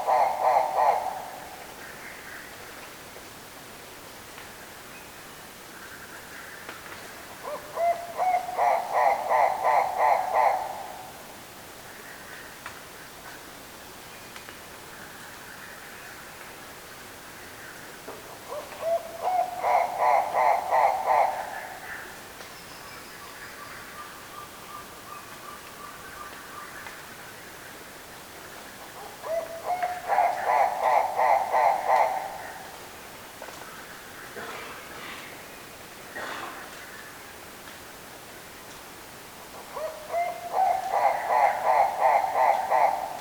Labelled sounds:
Livingstone's Turaco (Tauraco livingstonii)
- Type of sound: song